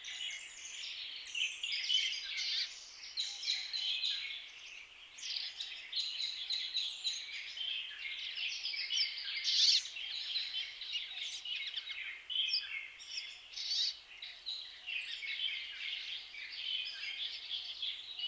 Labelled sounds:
Brambling (Fringilla montifringilla)